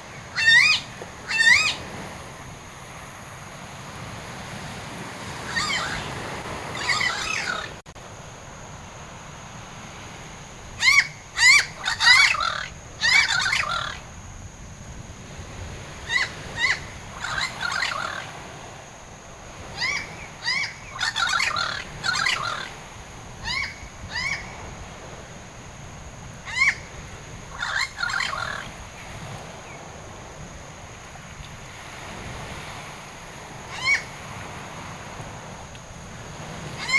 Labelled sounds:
Cuban Crow (Corvus nasicus)
- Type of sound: call